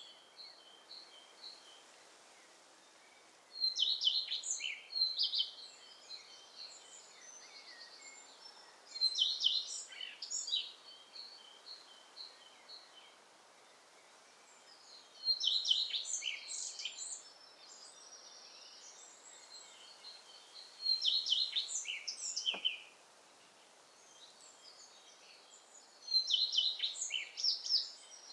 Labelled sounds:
Common Redstart (Phoenicurus phoenicurus)
- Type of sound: song